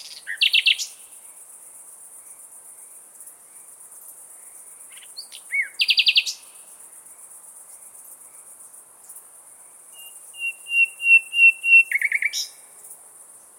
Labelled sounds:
Common Nightingale (Luscinia megarhynchos)
- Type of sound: song